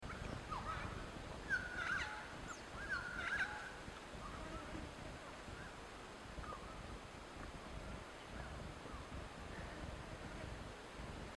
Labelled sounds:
Helmeted Friarbird (Philemon buceroides)
- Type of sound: call
- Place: Kakadu, West Arnhem Shire, Northern Territory, Australia
- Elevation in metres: 50
- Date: 2017-04-11 14:00
- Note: I originally thought this was a Silver-crowned Friarbird but it also sounds similar to Helmeted Friarbird. A bird calling from trees near rock art galleries